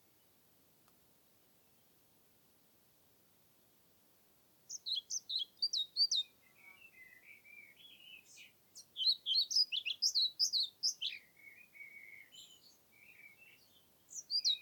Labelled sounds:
European Pied Flycatcher (Ficedula hypoleuca)
- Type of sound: song